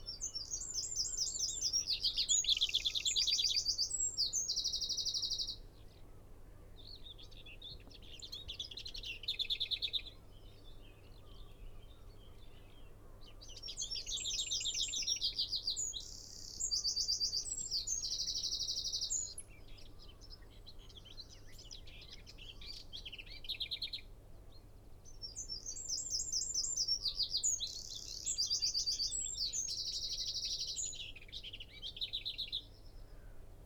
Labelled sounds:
Lesser Whitethroat (Curruca curruca)
- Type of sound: song, subsong
- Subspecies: curruca
- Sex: male
- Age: adult
- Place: Ryedale District, (near Weaverthorpe), North Yorkshire, England, United Kingdom
- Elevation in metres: 100
- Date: 2022-04-28 07:50